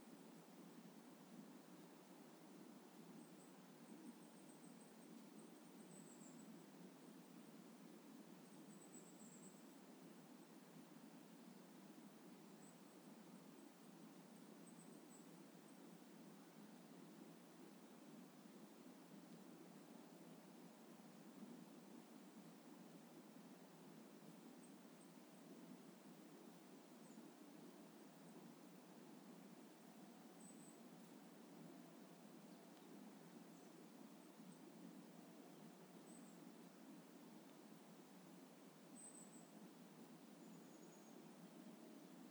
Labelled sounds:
Goldcrest (Regulus regulus)
- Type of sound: call